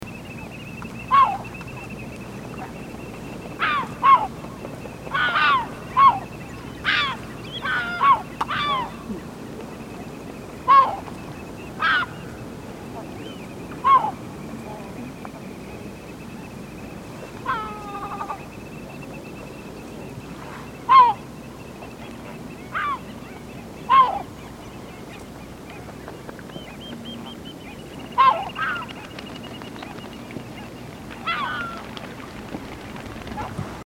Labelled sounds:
Kelp Gull (Larus dominicanus)
- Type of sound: flight call
- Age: adult
- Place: Trilha do Talha-Mar, PARNA Lagoa do Peixe, Tavares, Rio Grande do Sul, Brazil
- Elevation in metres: 0
- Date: 2019-11-21 07:00